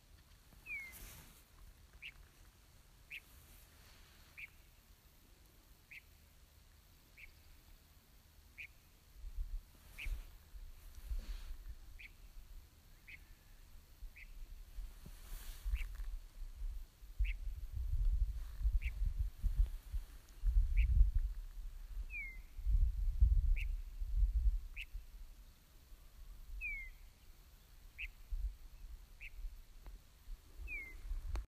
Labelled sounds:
Western Meadowlark (Sturnella neglecta)
- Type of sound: call